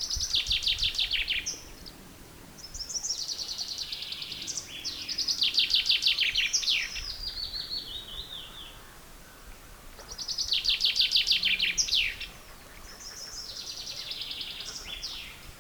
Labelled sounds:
Common Chaffinch (Fringilla coelebs)
- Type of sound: song